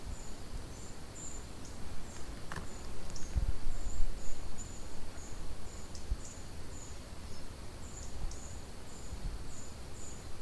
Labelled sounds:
Short-toed Treecreeper (Certhia brachydactyla)
- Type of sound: call
- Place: Baix Camp (near Vilaplana), Tarragona, Catalunya, Spain
- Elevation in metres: 1000
- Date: 2020-08-09 09:00
- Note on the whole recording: +dB; shortened intervals